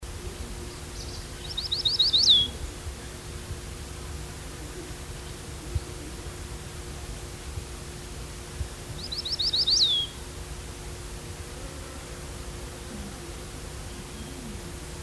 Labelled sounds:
Plumbeous Sierra Finch (Geospizopsis unicolor)
- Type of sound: call
- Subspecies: tucumana
- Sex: male
- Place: Salta: Finca El Candado, Argentina
- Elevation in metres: 2920
- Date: 2009-03-28 10:30